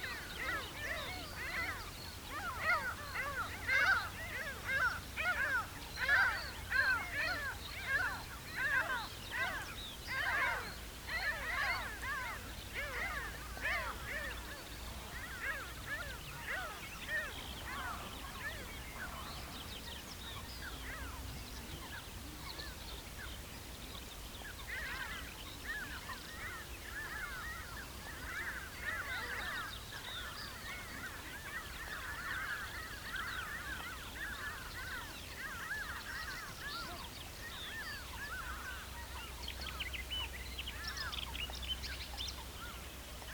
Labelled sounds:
Mediterranean Gull (Ichthyaetus melanocephalus)
- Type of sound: flight call